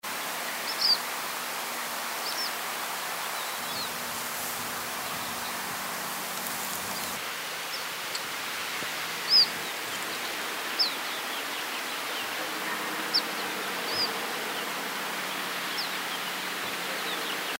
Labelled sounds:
Black Phoebe (Sayornis nigricans)
- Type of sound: call
- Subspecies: semiater
- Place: Tunnel Drive, Canon City, Fremont County, Colorado, United States
- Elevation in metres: 1600
- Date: 2010-04-22
- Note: Two birds along the wires